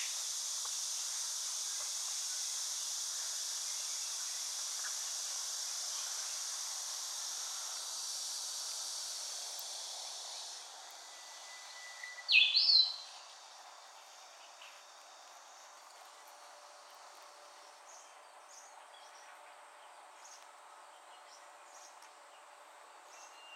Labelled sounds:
Brown-flanked Bush Warbler (Horornis fortipes)
- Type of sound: song